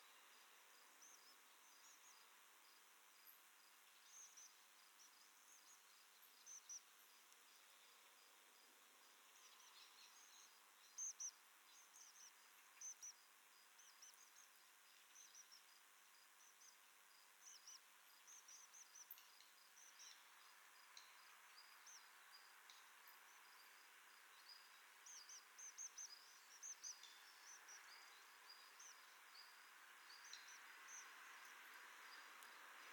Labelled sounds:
Tree Pipit (Anthus trivialis)
- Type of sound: nocturnal flight call
- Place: El Baix Camp (near Riudecols), Tarragona, Catalunya, Spain
- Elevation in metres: 320
- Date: 2021-09-12 07:00
- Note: This is a teaser of my biggest Tree Pipit flock to date. Up to 147 calls over 7 min from 06:53 to 07:00 AM